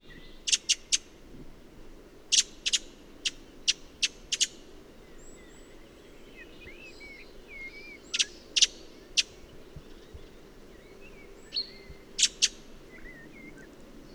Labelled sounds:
Redwing (Turdus iliacus)
- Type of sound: alarm call
- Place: Brånsjön, Vännäs, Västerbotten County, Sweden
- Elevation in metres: 70
- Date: 2018-04-22 20:30